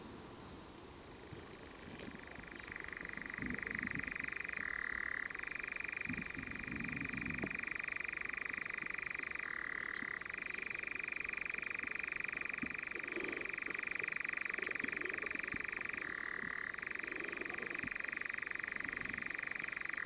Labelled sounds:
European Nightjar (Caprimulgus europaeus)
- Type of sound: song
- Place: Villepail, Mayenne, Pays de la Loire, France
- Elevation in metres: 340
- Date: 2021-07-02 10:00